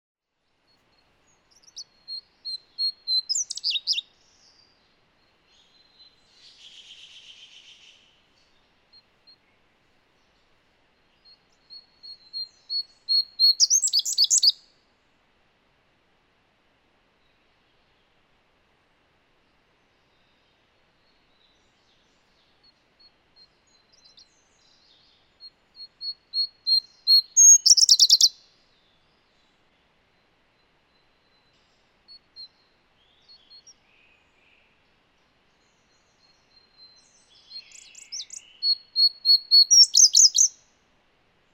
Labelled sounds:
Indian Blue Robin (Larvivora brunnea)
- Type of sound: song
- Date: 2019-07-06 6:02